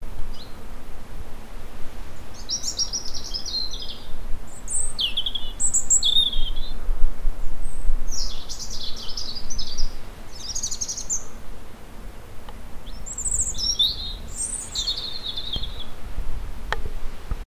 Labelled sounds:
European Robin (Erithacus rubecula)
- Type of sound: song
- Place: Plouzané, Finistère, Bretagne, France
- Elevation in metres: 40
- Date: 2017-01-15 09:30